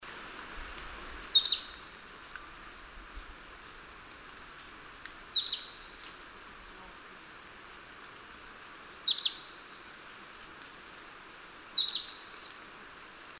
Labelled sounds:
Hume's Treecreeper (Certhia manipurensis)
- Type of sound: call
- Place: Baihualing, Gaoligongshan, Yunnan, China
- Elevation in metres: 2600
- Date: 2011-04-19 15:00
- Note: Bird not seen when calling and during recording, but just before there was a singing bird also seen at the same place